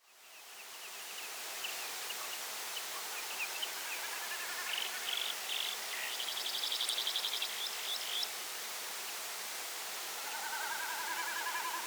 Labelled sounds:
Broad-billed Sandpiper (Calidris falcinellus)
- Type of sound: flight call, song
- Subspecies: falcinellus
- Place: Kautokeino, Kautokeino kommune, Finnmark, Norway
- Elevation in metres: 320
- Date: 2023-06-26 05:00